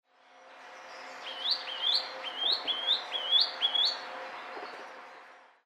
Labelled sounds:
Leaden Flycatcher (Myiagra rubecula)
- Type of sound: call
- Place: Cairns, Queensland, Australia
- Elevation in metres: 0
- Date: 2015-08-11 09:30